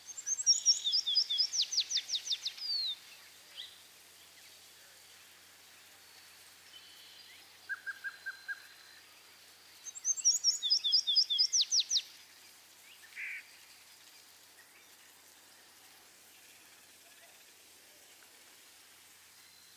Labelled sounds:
Morelet's Seedeater (Sporophila morelleti)
- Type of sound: song